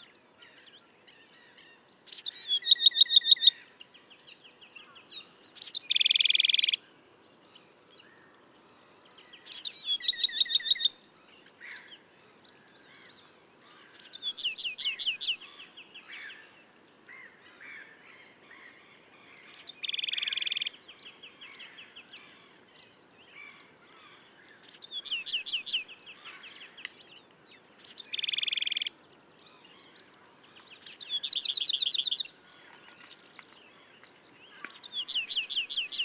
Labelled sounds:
Grass Wren (Cistothorus platensis)